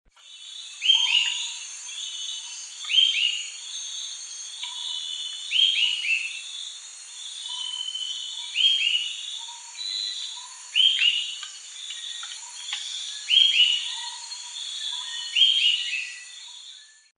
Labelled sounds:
Yellow-browed Antbird (Hypocnemis hypoxantha)
- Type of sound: call
- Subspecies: hypoxantha
- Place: Loreto: between Iquitos and mouth of Río Napo, Peru
- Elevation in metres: 100